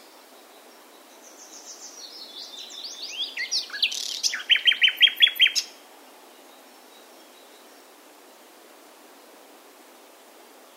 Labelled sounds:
Common Nightingale (Luscinia megarhynchos)
- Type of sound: song